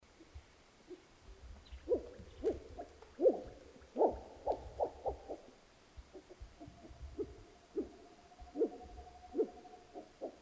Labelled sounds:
Mottled Owl (Strix virgata)
- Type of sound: call, song
- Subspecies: squamulata
- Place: REMM-- El Chalate Grande, Sonora, MX, Mexico
- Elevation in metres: 600
- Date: 2014-12-14 06:13